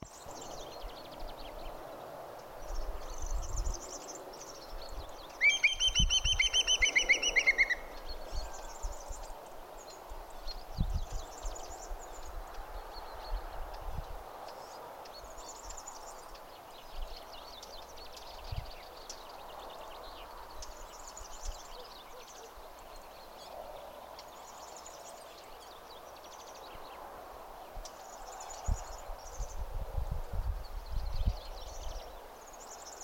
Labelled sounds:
Iberian Green Woodpecker (Picus sharpei)
- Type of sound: call
- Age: adult
- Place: Ronda, Málaga, Andalucía, Spain
- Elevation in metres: 800
- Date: 2020-02-03 08:50